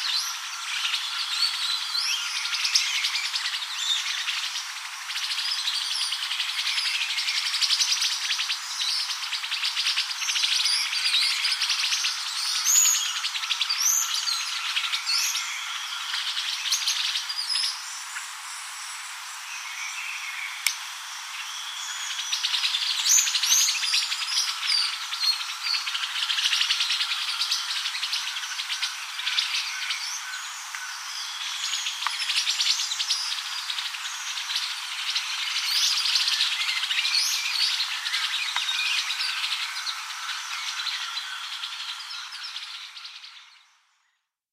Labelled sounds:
Olive-green Tanager (Orthogonys chloricterus)
- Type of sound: call